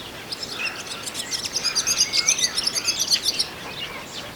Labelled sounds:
Barn Swallow (Hirundo rustica)
- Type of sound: flight call
- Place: Quelfes, Olhão, Faro, Portugal
- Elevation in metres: 0
- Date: 2022-03-25 16:52